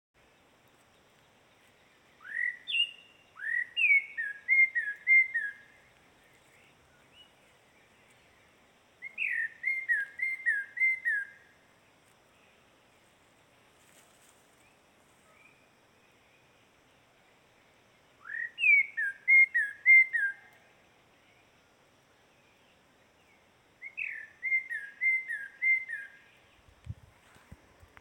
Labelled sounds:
Rüppell's Robin-Chat (Cossypha semirufa)
- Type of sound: call, song
- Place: kwakilusu, oloitoktok, Kenya
- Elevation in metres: 1400
- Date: 2020-04-20 14:56
- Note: Habitat: riverine woodland